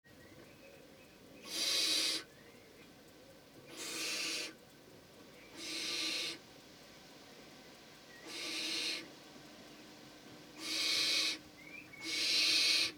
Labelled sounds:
Western Barn Owl (Tyto alba)
- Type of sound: begging call
- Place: North Norfolk District (near Holt), Norfolk, England, United Kingdom
- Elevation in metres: 60
- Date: 2014-06-02 00:00
- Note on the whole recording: The equipment is deployed in the evening and retrieved in the morning. Recording has been made throughout the night and then cut together. I was 5 chicks in the nestbox. The birds have been seen from the place of safety